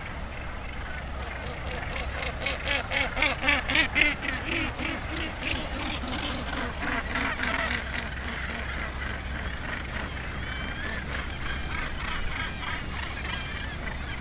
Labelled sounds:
Northern Gannet (Morus bassanus)